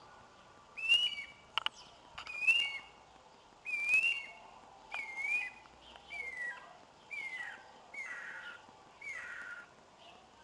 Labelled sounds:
Guira Cuckoo (Guira guira)
- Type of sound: song
- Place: Brazil garden of my house, São Joaquim da Barra, SP, Brazil
- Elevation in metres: 600
- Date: 2008-10-21 16:30